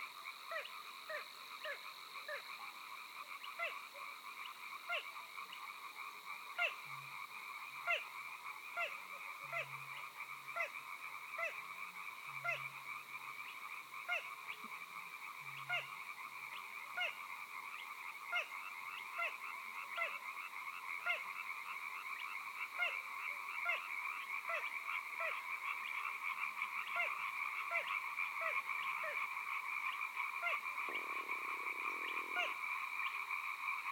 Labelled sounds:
Little Crake (Zapornia parva)
- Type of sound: song